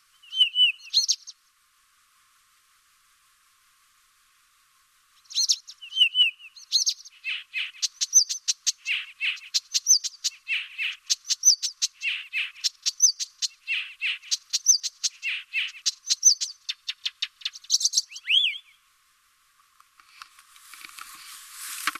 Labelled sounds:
Blyth's Reed Warbler (Acrocephalus dumetorum)
- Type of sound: song